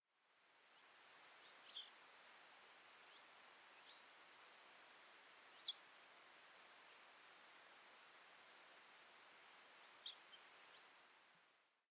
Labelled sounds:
Tree Pipit (Anthus trivialis)
- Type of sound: flight call
- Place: Tiheda, Mustvee Rural Municipality, Jõgeva maakond, Estonia
- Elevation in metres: 30
- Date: 2021-08-22 06:00